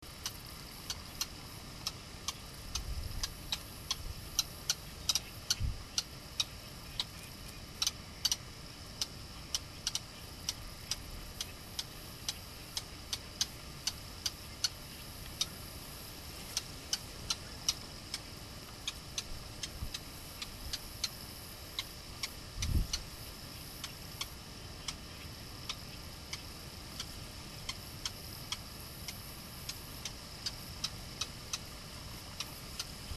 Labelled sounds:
Curve-billed Reedhaunter (Limnornis curvirostris)
- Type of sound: call
- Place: Bañado de los Indios, Rocha, Uruguay
- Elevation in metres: 00
- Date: 2008-02-10 10:15